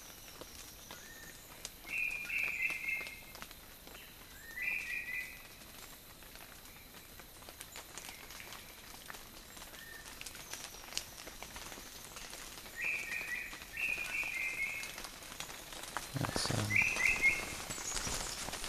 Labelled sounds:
Brown Tinamou (Crypturellus obsoletus)
- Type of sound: song